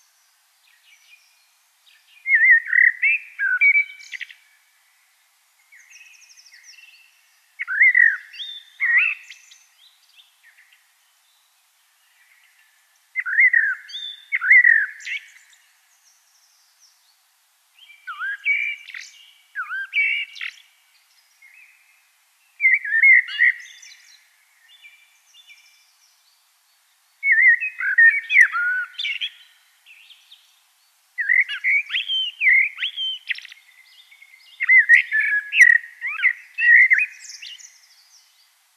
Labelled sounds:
Common Blackbird (Turdus merula)
- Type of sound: song